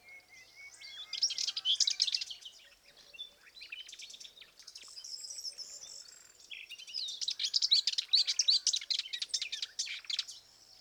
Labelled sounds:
Eastern Subalpine Warbler (Curruca cantillans)
- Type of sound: song
- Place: La Puebla de Castro, Huesca, Aragón, Spain
- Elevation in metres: 650
- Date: 2017-04-15 08:30